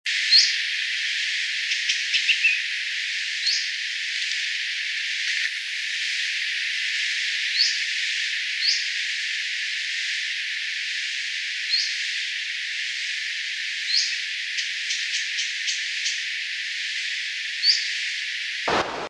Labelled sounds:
Salvadori's Antwren (Myrmotherula minor)
- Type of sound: call
- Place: Fazenda Angelim, Ubatuba SP, Brazil
- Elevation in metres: 60
- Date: 1999-10-12 00:00